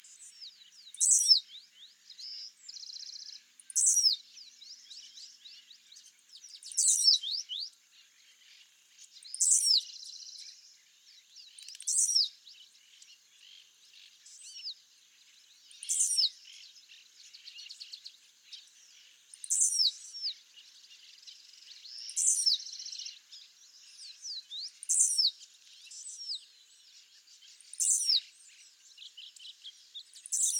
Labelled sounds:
Blue-black Grassquit (Volatinia jacarina)
- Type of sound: song
- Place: San Lorenzo Cacaotepec, San Lorenzo Cacaotepec, Oaxaca, Mexico
- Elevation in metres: 1600
- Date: 2021-06-20 08:30